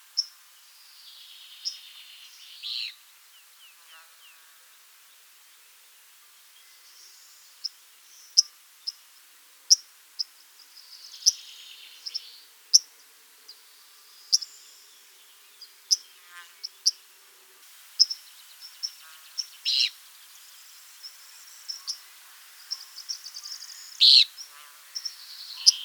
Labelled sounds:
Corn Bunting (Emberiza calandra)
- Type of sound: call